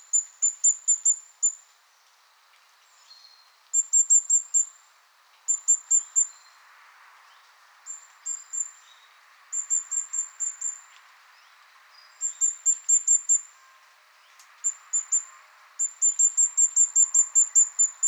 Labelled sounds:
Common Firecrest (Regulus ignicapilla)
- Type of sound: call